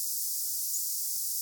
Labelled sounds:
Chipping Sparrow (Spizella passerina)
- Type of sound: nocturnal flight call
- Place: Rahway, Union County, New Jersey, United States
- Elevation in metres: 10
- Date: 2022-04-12 23:00